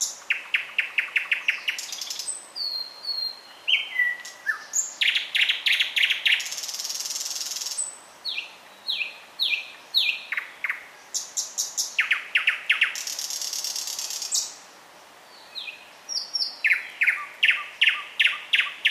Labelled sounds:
Thrush Nightingale (Luscinia luscinia)
- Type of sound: song